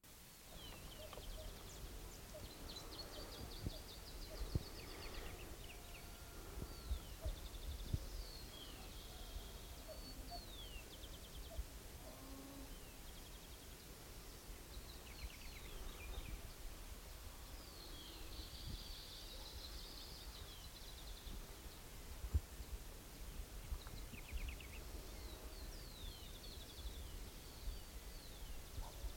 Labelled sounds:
Golden-bellied Starfrontlet (Coeligena bonapartei)
- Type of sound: song
- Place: Cundinamarca, Subachoque, Finca El Cerro, Colombia
- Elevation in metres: 2900
- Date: 2000-01-10 6:25